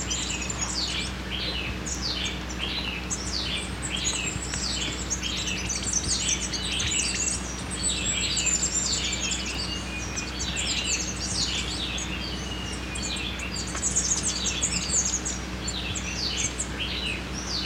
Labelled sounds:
Blue-capped Tanager (Sporathraupis cyanocephala)
- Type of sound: song